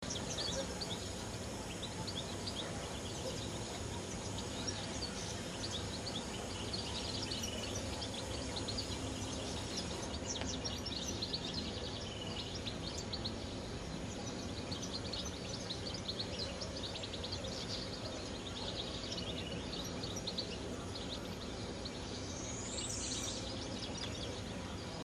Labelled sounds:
European Goldfinch (Carduelis carduelis)
- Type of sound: song
- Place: Minas, Uruguay
- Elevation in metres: 00
- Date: 2006-09-12 8:10